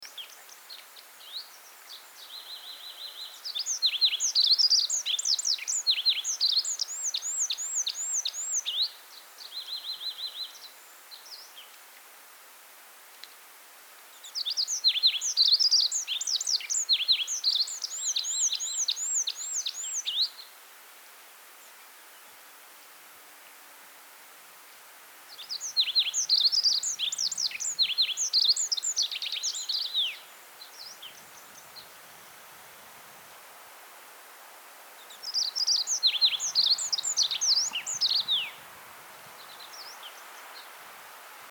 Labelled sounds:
Olive-backed Pipit (Anthus hodgsoni)
- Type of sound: song
- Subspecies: yunnanensis
- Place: Mongonmorit, Tov, Mongolia
- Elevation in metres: 2000
- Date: 2017-06-07 06:55